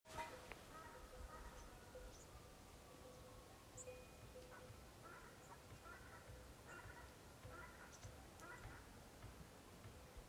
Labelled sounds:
White Eared Pheasant (Crossoptilon crossoptilon)
- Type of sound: call
- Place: Yubeng Village, Diqing, Yunnan, China
- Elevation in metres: 3100
- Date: 2022-01-09 11:32